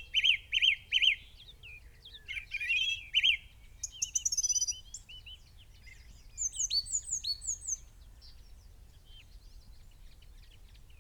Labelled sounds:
Song Thrush (Turdus philomelos)
- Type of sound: song